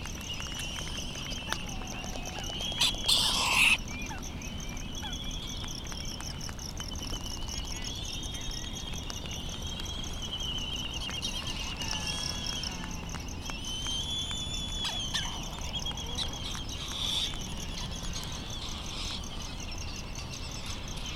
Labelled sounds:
Laysan Albatross (Phoebastria immutabilis)